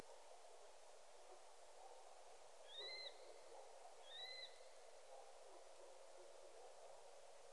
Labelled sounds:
Little Grebe (Tachybaptus ruficollis)
- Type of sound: call
- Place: Gmina Jeziorzany (near Blizocin), Lubartów County, Lublin Voivodeship, Poland
- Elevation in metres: 130
- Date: 2022-04-23 02:00